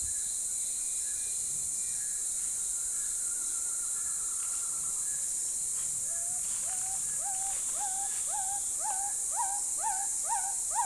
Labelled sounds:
Black-tailed Trogon (Trogon melanurus)
- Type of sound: song